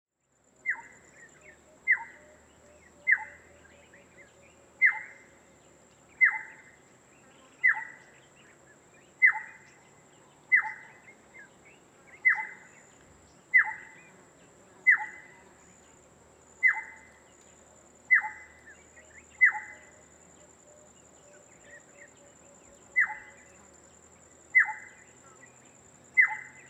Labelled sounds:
Black-headed Oriole (Oriolus larvatus)
- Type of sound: call
- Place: Kafue National Park, Zambia
- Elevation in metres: 1100
- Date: 2023-08-26 16:30